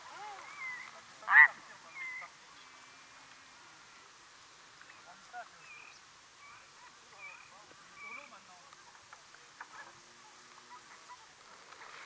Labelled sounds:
Horned Grebe (Podiceps auritus)
- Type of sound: call, song
- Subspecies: auritus
- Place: Ögiy, Ulziit, Arkhangai, Mongolia
- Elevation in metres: 1300
- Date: 2022-09-08 19:00